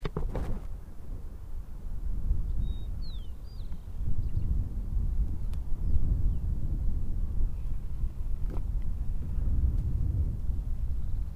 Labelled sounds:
Puna Pipit (Anthus brevirostris)
- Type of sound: song
- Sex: male
- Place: Abra Pampa, Cochinoca, Jujuy Province, Argentina
- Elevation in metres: 3500
- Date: 2013-01-20 12:00